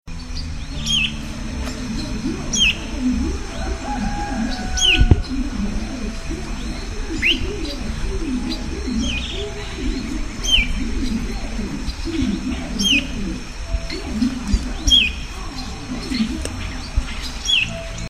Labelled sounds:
Black-billed Thrush (Turdus ignobilis)
- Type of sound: call
- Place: Imazita, Amazonas, Peru
- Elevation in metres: 300
- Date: 2006-09-19 06:00
- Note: Nice setting, nice music!